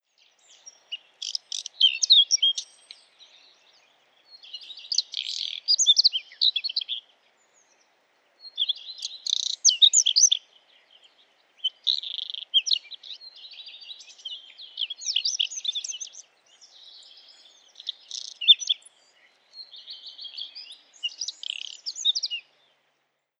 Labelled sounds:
Whinchat (Saxicola rubetra)
- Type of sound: song
- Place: Fårskäret, Nordmaling Municipality, Västerbottens län, Sweden
- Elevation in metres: 0
- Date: 2022-05-09 08:00